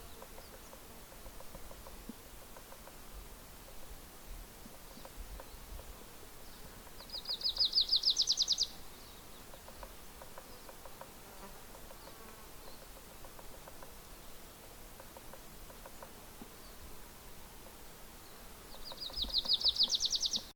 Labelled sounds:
Grace's Warbler (Setophaga graciae)
- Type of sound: song